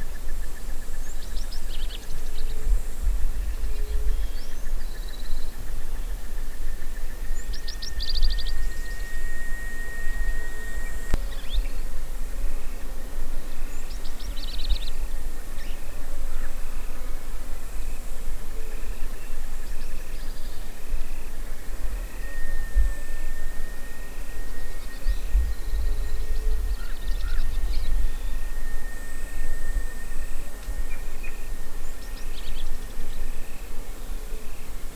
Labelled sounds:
Oaxaca Sparrow (Aimophila notosticta)
- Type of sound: song
- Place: Oaxaca, Teotitlan de Valle, Mexico
- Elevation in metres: 1800
- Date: 2007-05-29 10:30